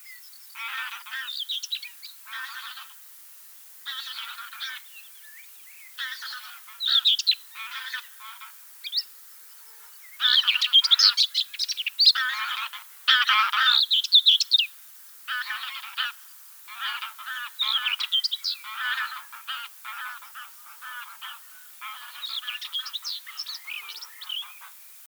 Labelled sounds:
Common Whitethroat (Curruca communis)